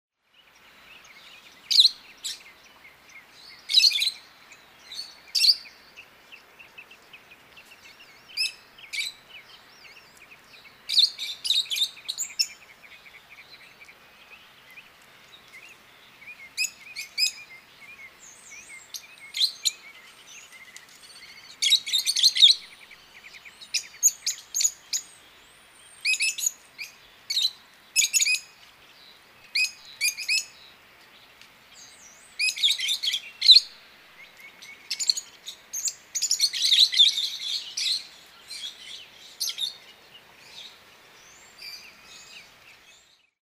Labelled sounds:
Rosy-faced Lovebird (Agapornis roseicollis)
- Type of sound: call
- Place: Encanto Park (near Phoenix), Maricopa County, Arizona, United States
- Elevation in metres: 340
- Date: 2017-02-13 09:12
- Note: 1/2 dozen